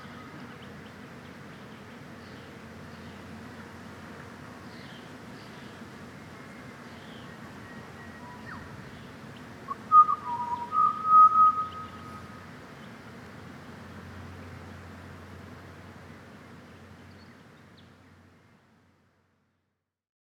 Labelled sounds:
Pied Butcherbird (Cracticus nigrogularis)
- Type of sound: dawn song